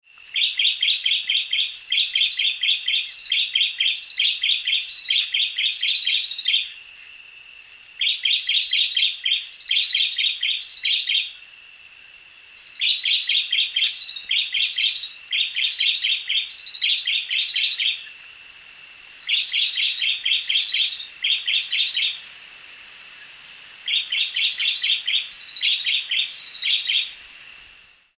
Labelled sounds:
Bar-throated Apalis (Apalis thoracica)
- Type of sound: song
- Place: Mutinondo Wilderness area, Northern Province, Zambia
- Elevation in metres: 1500
- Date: 2020-05-19
- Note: duet male female